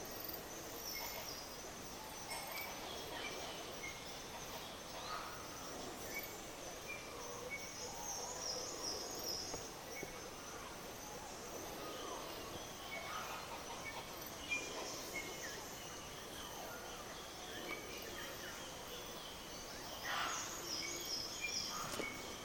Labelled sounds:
Grey Whistler (Pachycephala simplex)
- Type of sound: call
- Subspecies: megarhyncha
- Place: Lake Murray, Middle Fly, Western Province, Papua New Guinea
- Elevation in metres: 40
- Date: 2016-06-13 16:30